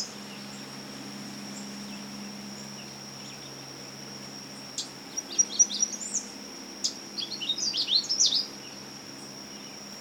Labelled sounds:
Canada Warbler (Cardellina canadensis)